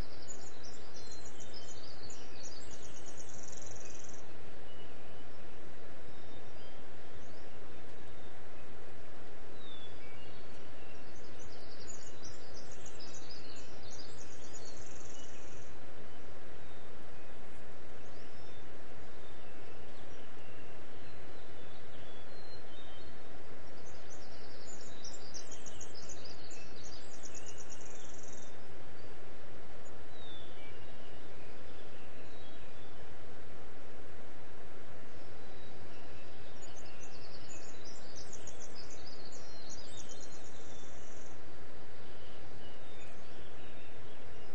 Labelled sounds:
Pacific Wren (Troglodytes pacificus)
- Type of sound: song